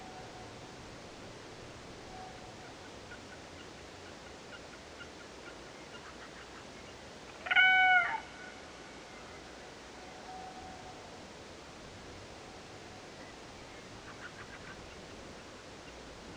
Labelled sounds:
Common Crane (Grus grus)